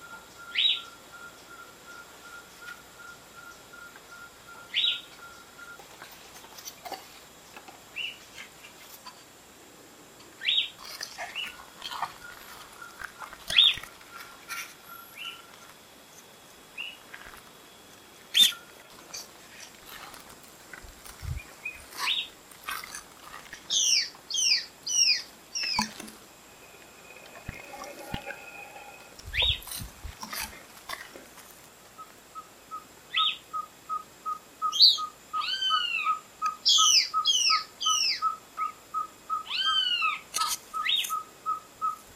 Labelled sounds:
Lesser Elaenia (Elaenia chiriquensis)
- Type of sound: song
- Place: Santa Rita do Novo Destino, Goiás, Chácara Jayrson, Brazil
- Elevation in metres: 500
- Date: 2018-12-26 13:54